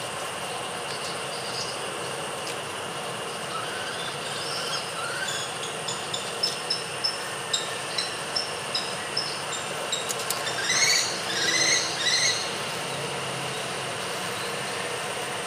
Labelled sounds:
Common Kestrel (Falco tinnunculus)
- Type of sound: call, flight call
- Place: Montpellier, Hérault, Occitanie, France
- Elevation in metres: 40
- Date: 2022-06-12 21:16